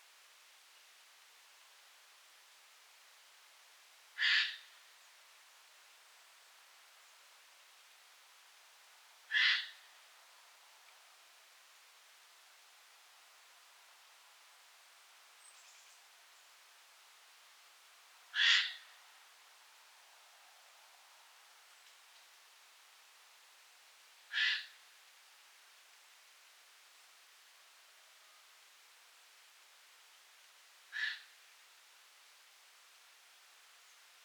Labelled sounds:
Eurasian Jay (Garrulus glandarius)